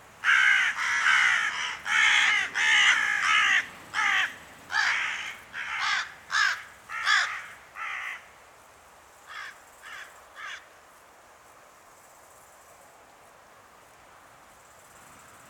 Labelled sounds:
Carrion Crow (Corvus corone)
- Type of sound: call